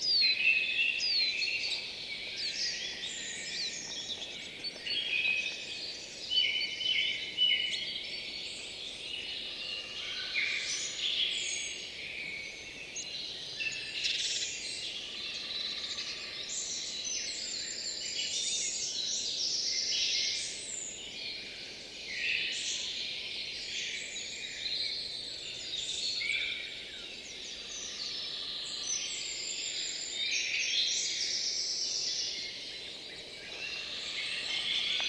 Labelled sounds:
Lesser Spotted Woodpecker (Dryobates minor)
- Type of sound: drumming